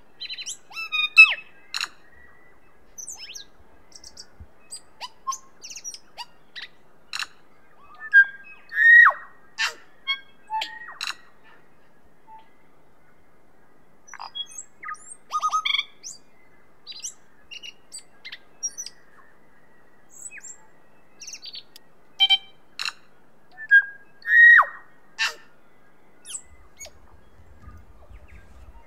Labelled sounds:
Tui (Prosthemadera novaeseelandiae)
- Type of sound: song